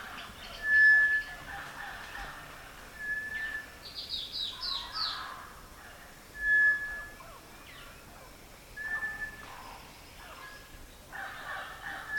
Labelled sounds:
Black-throated Antbird (Myrmophylax atrothorax)